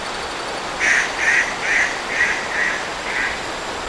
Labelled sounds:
Bornean Treepie (Dendrocitta cinerascens)
- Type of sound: call
- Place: Paya Maga, Sarawak, Borneo, Malaysia
- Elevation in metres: 1200
- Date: 2014-11-02 10:30